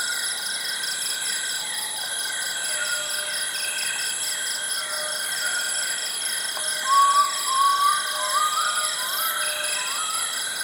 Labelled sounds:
Oriental Bay Owl (Phodilus badius)
- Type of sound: song